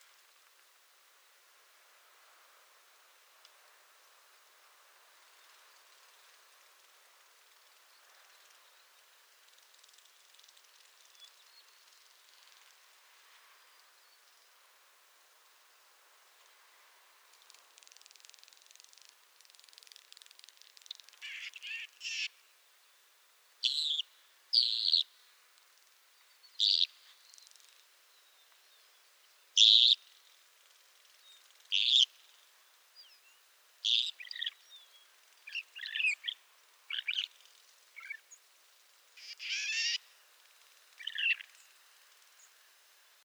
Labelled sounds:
Loggerhead Shrike (Lanius ludovicianus)